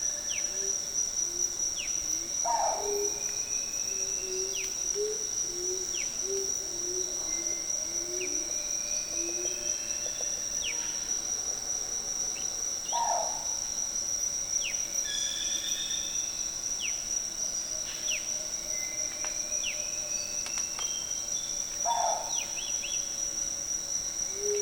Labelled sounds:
Philippine Frogmouth (Batrachostomus septimus)
- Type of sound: call